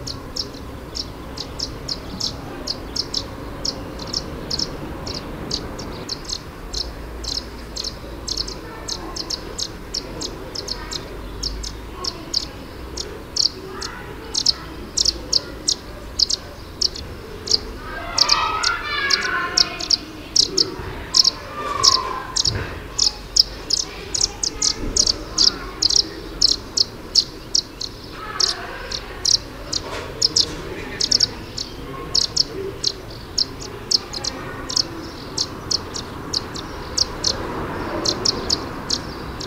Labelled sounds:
Eurasian Crag Martin (Ptyonoprogne rupestris)
- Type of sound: begging call